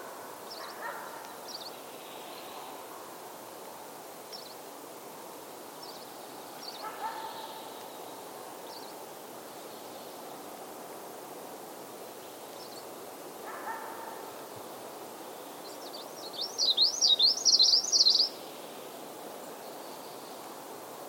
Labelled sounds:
Two-barred Warbler (Phylloscopus plumbeitarsus)
- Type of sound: song